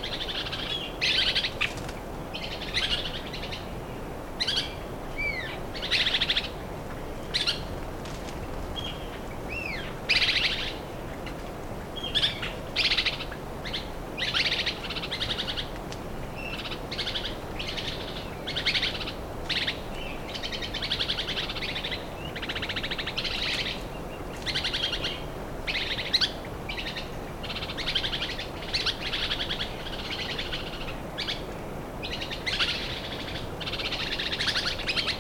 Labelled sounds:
Western Fire-eye (Pyriglena maura)